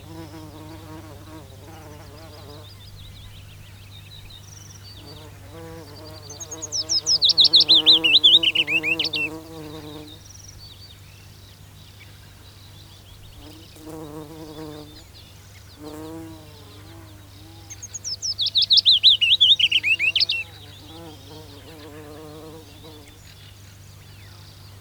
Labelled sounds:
Willow Warbler (Phylloscopus trochilus)
- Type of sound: song